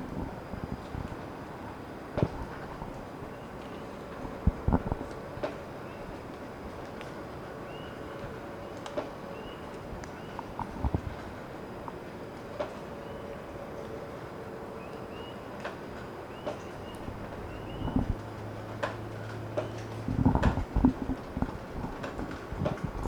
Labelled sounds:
Swainson's Thrush (Catharus ustulatus)
- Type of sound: nocturnal flight call